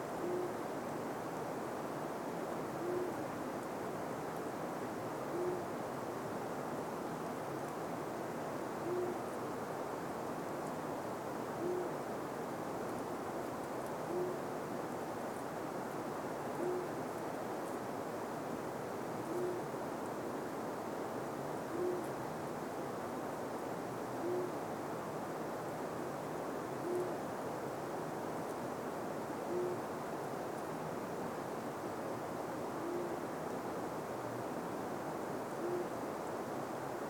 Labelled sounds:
Long-eared Owl (Asio otus)
- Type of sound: song